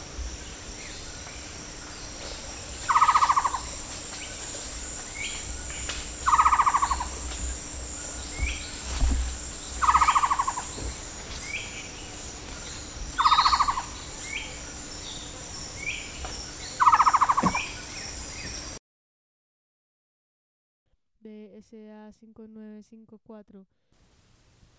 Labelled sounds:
Thrush-like Antpitta (Myrmothera campanisona)